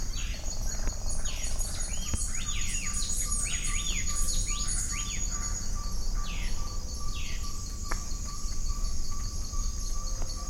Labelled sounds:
Three-striped Flycatcher (Conopias trivirgatus)
- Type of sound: song
- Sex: female, male
- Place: Manacapuru, Amazonas, Brazil
- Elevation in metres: 30
- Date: 2015-07-19 07:00
- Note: in terra firme forest